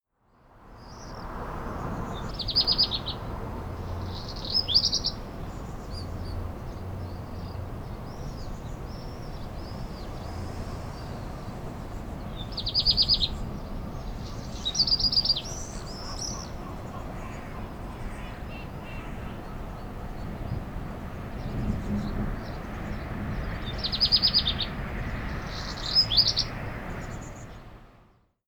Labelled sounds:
Black Redstart (Phoenicurus ochruros)
- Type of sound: song
- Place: Turin, Città Metropolitana di Torino, Piemonte, Italy
- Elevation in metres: 240
- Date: 2016-06-25 07:30